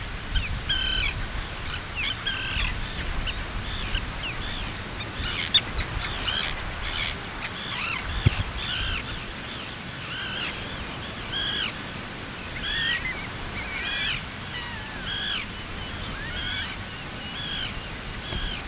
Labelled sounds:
Common Tern (Sterna hirundo)
- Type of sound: call
- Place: Sandy Hook, Monmouth Co., NJ, United States
- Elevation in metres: 0
- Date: 2020-07-24 08:00